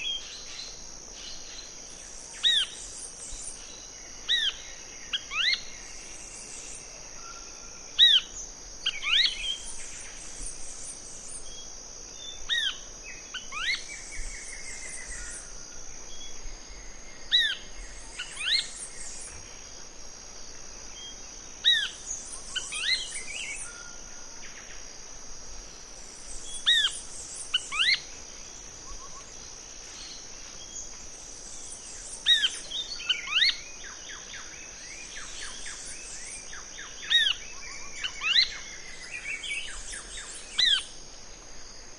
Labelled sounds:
Plain-crowned Spinetail (Synallaxis gujanensis)
- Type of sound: song